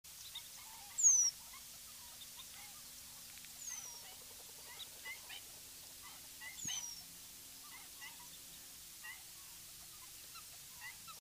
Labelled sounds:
Eurasian Penduline Tit (Remiz pendulinus)
- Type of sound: call
- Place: brazo del este, sevilla, andalucía, Spain
- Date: 2016-01-22